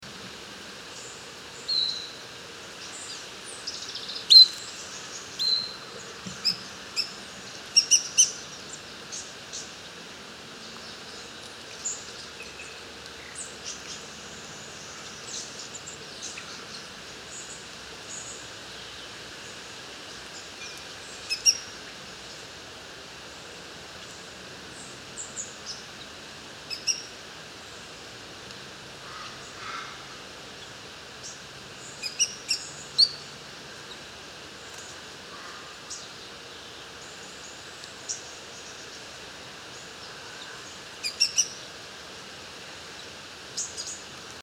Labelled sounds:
Black-headed Honeyeater (Melithreptus affinis)
- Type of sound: call
- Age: adult
- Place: Sheffield, Kentish Council, Tasmania, Australia
- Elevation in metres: 340
- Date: 2020-07-02 09:30
- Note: Foraging bird